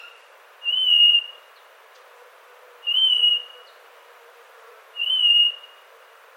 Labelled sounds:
Painted Tiger Parrot (Psittacella picta)
- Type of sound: call
- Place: Near Yabogema, Ibele trail, Papua, Indonesia
- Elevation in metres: 3300
- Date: 2017-10-02 11:00